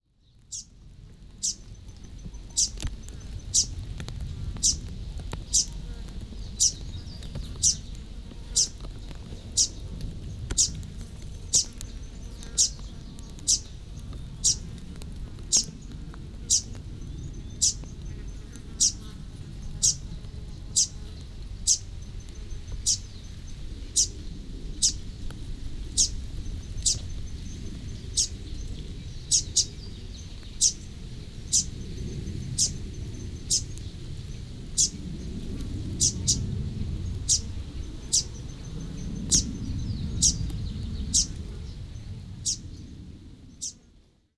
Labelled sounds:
Yellow-bellied Seedeater (Sporophila nigricollis)
- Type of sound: call
- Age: juvenile
- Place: Brasília, Distrito Federal, Brazil
- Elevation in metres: 950
- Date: 2024-02-24 09:07
- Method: in the hand
- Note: Cerrado, mata seca, pasto em fazenda de gado Ave bem jovenzinha, pousada o tempo todo em um galho próximo. Nenhum adulto por perto